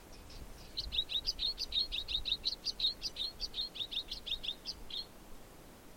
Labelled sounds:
White-winged Snowfinch (Montifringilla nivalis)
- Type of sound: song
- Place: Khankhongor, Omnogovi, Mongolia
- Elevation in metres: 2500
- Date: 2013-06-09 11:00
- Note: Singing from rocks in Altai Mountains